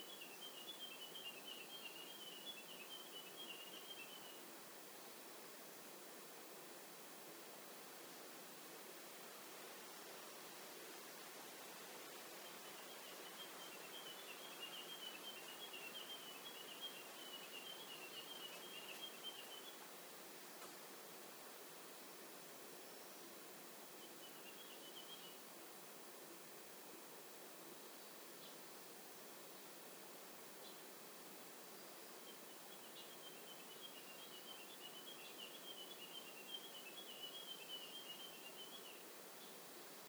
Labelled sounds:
Matinan Blue Flycatcher (Cyornis sanfordi)
- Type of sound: song